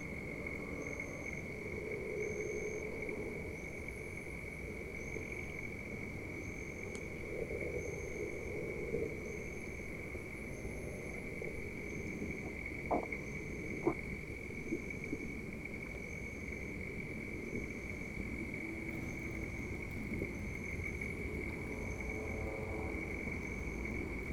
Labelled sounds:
Japanese Night Heron (Gorsachius goisagi)
- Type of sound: song